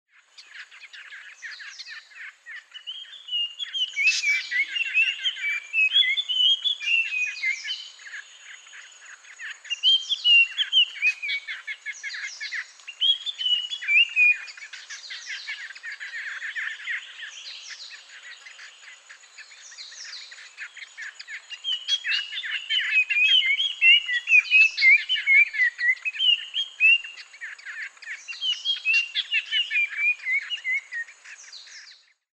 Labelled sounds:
Puff-throated Babbler (Pellorneum ruficeps)
- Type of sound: song
- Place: Chinnar Wildlife Sanctuary--Chinnar, Tiruppur County, Tamil Nadu, India
- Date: 2017-04-16 8:00